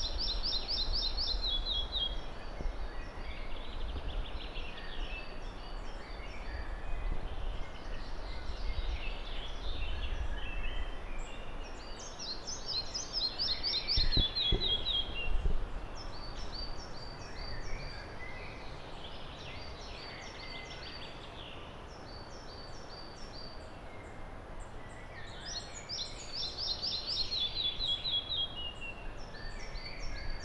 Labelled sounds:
Red-breasted Flycatcher (Ficedula parva)
- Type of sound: song